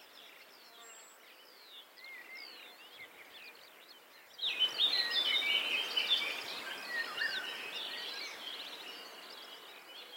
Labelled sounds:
Eurasian Skylark (Alauda arvensis)
- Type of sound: song